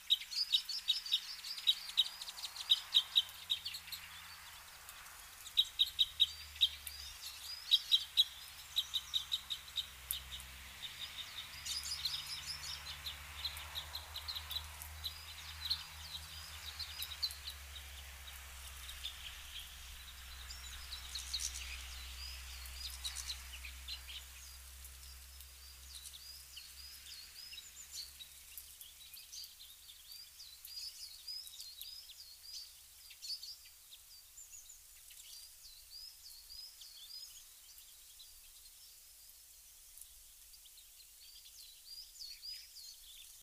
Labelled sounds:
Red Crossbill (Loxia curvirostra)